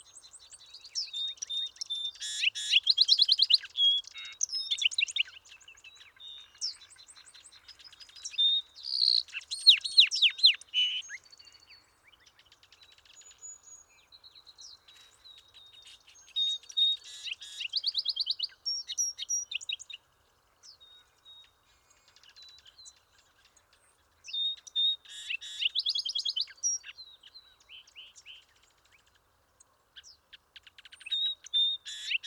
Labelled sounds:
Song Sparrow (Melospiza melodia)
- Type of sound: song
- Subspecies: mexicana
- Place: Parque Estatal Sierra Morelos, Toluca de Lerdo, Toluca, Estado de México, Mexico
- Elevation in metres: 2700
- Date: 2021-12-11 08:00